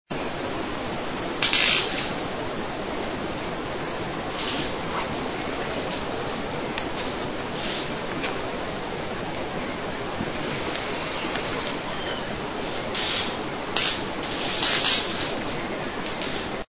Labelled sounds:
White-bearded Manakin (Manacus manacus)
- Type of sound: repiqueteo con las alas
- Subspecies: gutturosus
- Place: Sendero Macuco, Parque Nacional Iguazú, Misiones, Argentina
- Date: 2005-11-08